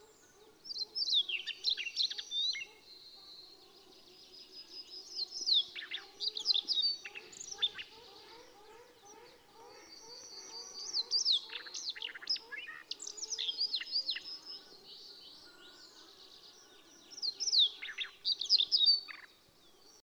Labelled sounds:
Siberian Rubythroat (Calliope calliope)
- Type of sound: song